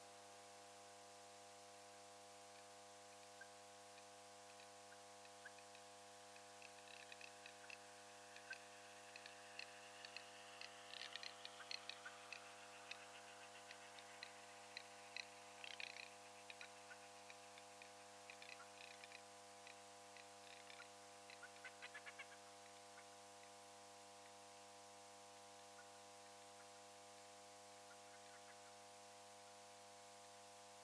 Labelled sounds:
Garganey (Spatula querquedula)
- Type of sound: nocturnal flight call
- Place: Stepnoy, Sozak, South Kazakhstan Province, Kazakhstan
- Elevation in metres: 260
- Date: 2022-05-05 00:40